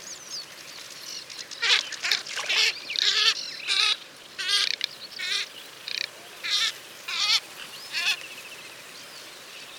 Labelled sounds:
Garganey (Spatula querquedula)
- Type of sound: call
- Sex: female, male
- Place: Zvejsola, Nagļu pagasts, Latvia
- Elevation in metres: 90
- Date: 2007-05-29 13:13